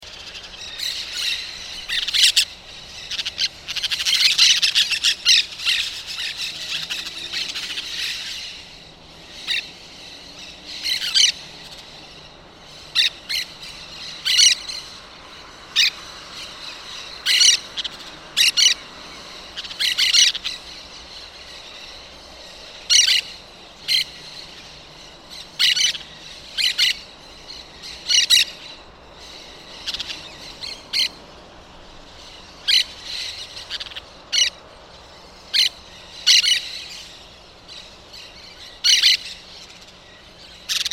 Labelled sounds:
Yellow-chevroned Parakeet (Brotogeris chiriri)
- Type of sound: call
- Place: Kendall, Miami-Dade Co., Florida, United States
- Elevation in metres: 5
- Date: 2012-05-20 06:50
- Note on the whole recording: natural vocalizations; calls from a large (~200 individuals) roost of this species, part of an established population in the Miami area